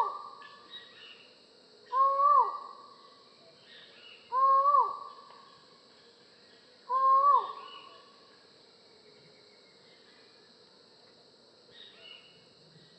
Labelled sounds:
Collared Forest Falcon (Micrastur semitorquatus)
- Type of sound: call